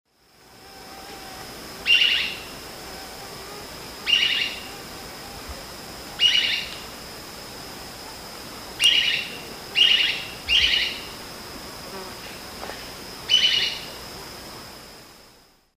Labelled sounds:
Yellow-throated Flycatcher (Conopias parvus)
- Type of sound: call
- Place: Amazonas: São Gabriel da Cachoeira, right (s) bank Rio Negro, Brazil
- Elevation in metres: 70
- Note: Moore et al. 2013: Bird Sounds of Ecuador DVD. Similar to natural